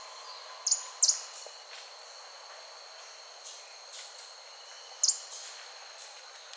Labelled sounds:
Marble-faced Bristle Tyrant (Pogonotriccus ophthalmicus)
- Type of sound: call
- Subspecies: ophthalmicus
- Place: Wild Sumaco, Napo, Ecuador
- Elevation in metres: 1400
- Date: 2017-10-19 17:00